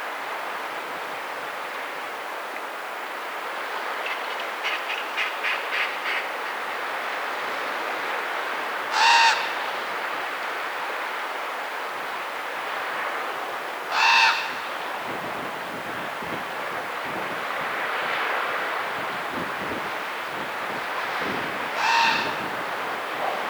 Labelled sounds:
Northern Raven (Corvus corax)
- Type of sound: call